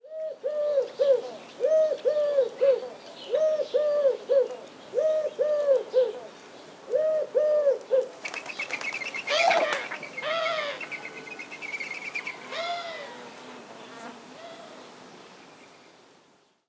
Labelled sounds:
Eurasian Collared Dove (Streptopelia decaocto)
- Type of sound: flight call, song
- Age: adult
- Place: Gmina Krzemieniewo (near Bojanice), leszczyński, Wielkopolskie, Poland
- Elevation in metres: 100
- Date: 2021-08-09 07:15
- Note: Two adults sitting on a wire, courtship. Countryside. ME 66, Tascam DR-100 MK III